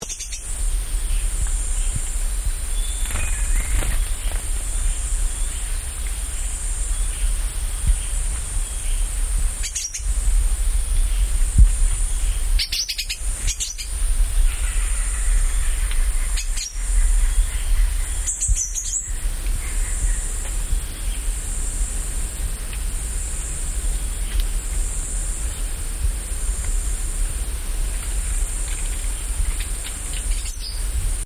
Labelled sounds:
Crimson Sunbird (Aethopyga siparaja)
- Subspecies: heliogona
- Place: Panaitan I, Banten, Java, Indonesia
- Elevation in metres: 40
- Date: 1986-06-25 09:25